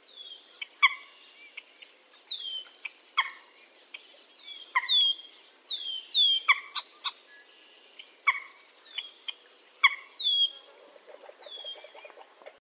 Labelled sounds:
Common Gallinule (Gallinula galeata)
- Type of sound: call